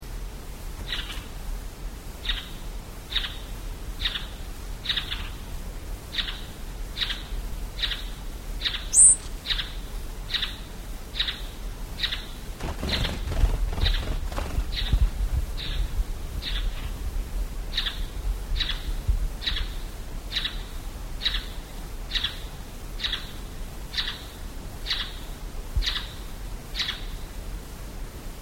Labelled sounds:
Zimmer's Tapaculo (Scytalopus zimmeri)
- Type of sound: song
- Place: Cerro Alto de Minas (camp), Tariquia, Tarija, Bolivia
- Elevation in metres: 3050
- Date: 1992-10-17